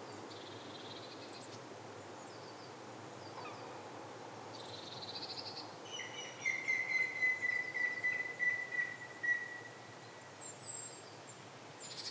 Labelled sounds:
Grey-headed Woodpecker (Picus canus)
- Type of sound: song